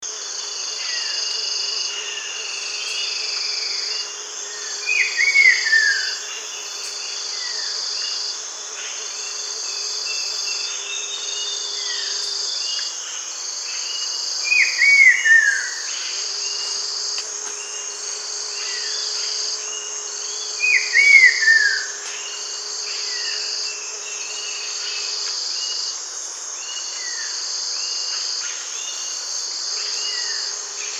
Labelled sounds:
Slate-colored Grosbeak (Saltator grossus)
- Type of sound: song
- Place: Amazonia Lodge, Manu, Madre de Dios, Peru
- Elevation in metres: 480
- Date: 2018-05-27 08:10